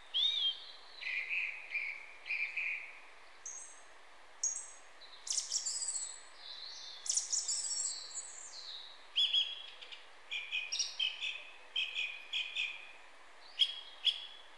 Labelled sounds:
Song Thrush (Turdus philomelos)
- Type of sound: song